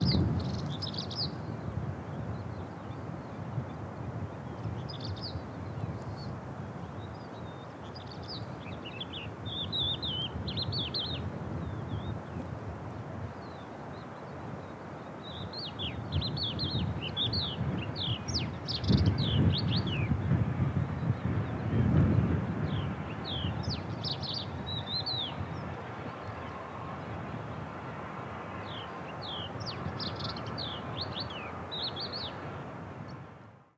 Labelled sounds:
Thekla's Lark (Galerida theklae)
- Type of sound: flight call, song
- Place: Salinas da Ribeira do Almargem, Tavira, Faro, Portugal
- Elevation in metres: 0
- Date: 2021-04-23 16:47